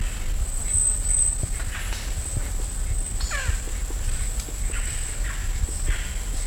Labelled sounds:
Red-necked Woodpecker (Campephilus rubricollis)
- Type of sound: call
- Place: Km 85 area, Bolivar 100 -, Venezuela
- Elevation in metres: 200
- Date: 1994-10-21 08:15